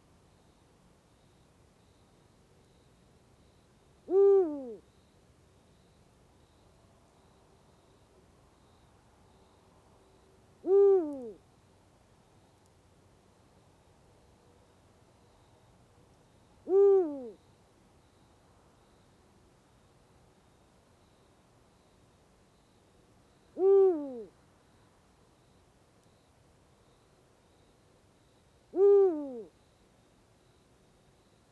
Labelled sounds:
Eurasian Eagle-Owl (Bubo bubo)
- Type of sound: song